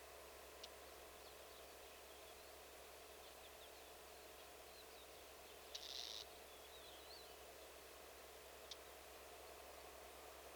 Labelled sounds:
Marsh Warbler (Acrocephalus palustris)
- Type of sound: call
- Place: Riyadh, Ar-Riyad, Riyadh Province, Saudi Arabia
- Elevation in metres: 480
- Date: 2021-05-08 07:00